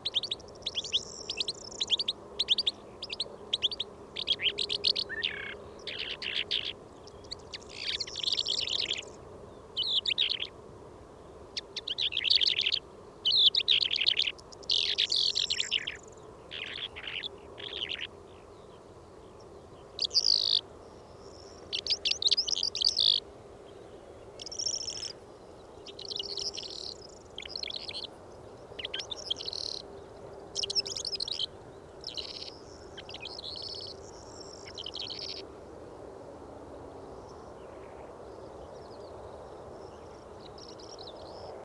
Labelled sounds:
Calandra Lark (Melanocorypha calandra)